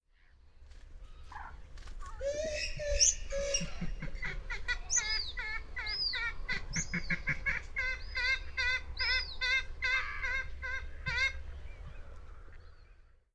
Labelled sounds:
Western Swamphen (Porphyrio porphyrio)
- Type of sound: call
- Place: Estany d'Ivars-Vilasana, El Pla d'Urgell, Catalunya, Spain
- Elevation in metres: 240
- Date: 2020-01-04 10:30